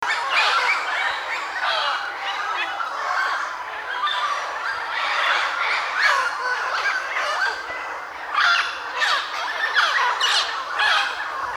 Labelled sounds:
Southern Mealy Amazon (Amazona farinosa)
- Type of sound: song
- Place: Estação Veracel, Porto Seguro, Bahia, Brazil
- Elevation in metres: 80
- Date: 2017-07-19 07:00